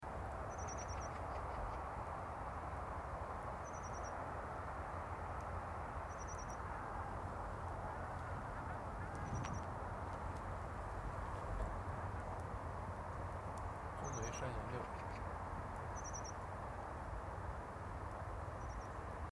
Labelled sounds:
Siberian Accentor (Prunella montanella)
- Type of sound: call
- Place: Shahe Reservoir, Beijing, China
- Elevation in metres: 40
- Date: 2021-12-13 11:30